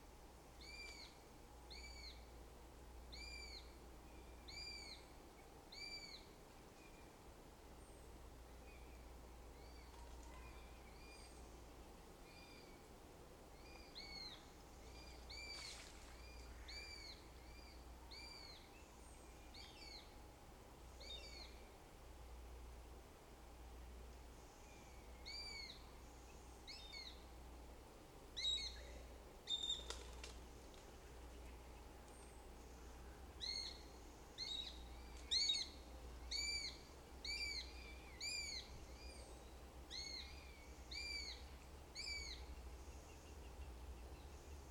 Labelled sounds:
Eurasian Sparrowhawk (Accipiter nisus)
- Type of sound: begging call